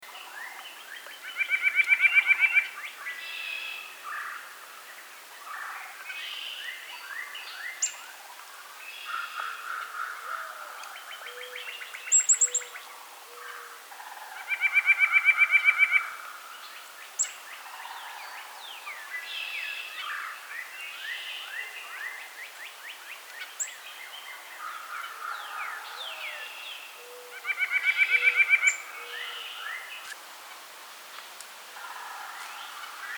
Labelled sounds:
White-breasted Nuthatch (Sitta carolinensis)
- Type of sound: call
- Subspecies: carolinensis
- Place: Cobb Lake area, Norvell Township, Jackson County, Michigan, United States
- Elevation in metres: 300
- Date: 2017-02-26 09:22